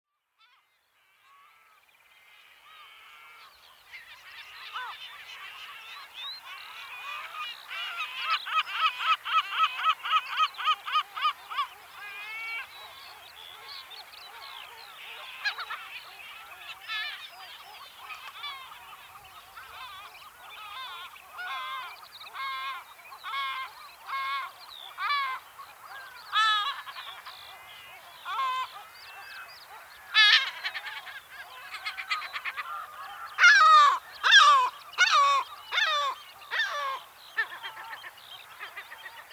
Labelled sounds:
Lesser Black-backed Gull (Larus fuscus)
- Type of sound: alarm call, call, song
- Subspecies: graellsii
- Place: Skokholm Island, Pembrokeshire, Wales, United Kingdom
- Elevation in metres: 30
- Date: 2016-05-17 05:00
- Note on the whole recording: A colony of app. 50 pairs of Lesser Black-backed Gulls. Outside the colony a few Greater Black-backed and Herring Gulls are heard